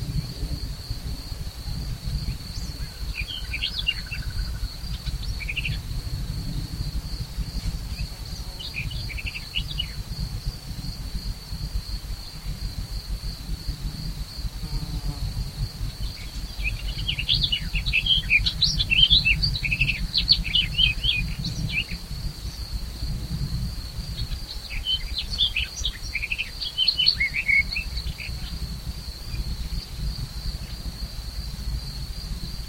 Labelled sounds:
Barred Warbler (Curruca nisoria)